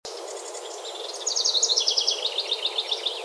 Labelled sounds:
House Wren (Troglodytes aedon)
- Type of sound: song
- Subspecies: parkmanii
- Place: Lundbreck Falls, AB, Canada
- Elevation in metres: 1300
- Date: 2012-05-20 09:00